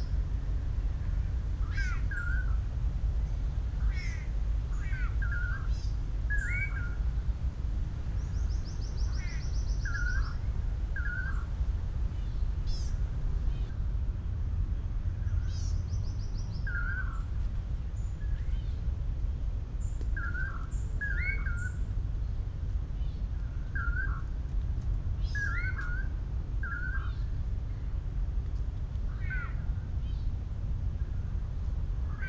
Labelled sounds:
White-browed Gnatcatcher (Polioptila bilineata)